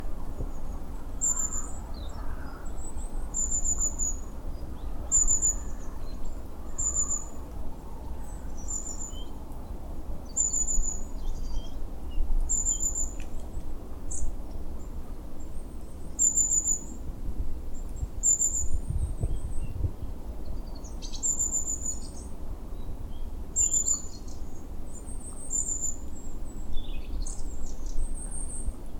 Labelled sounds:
Long-tailed Tit (Aegithalos caudatus)
- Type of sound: call
- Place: Meerhout, Antwerpen, Vlaanderen, Belgium
- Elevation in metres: 20
- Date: 2017-01-20 13:15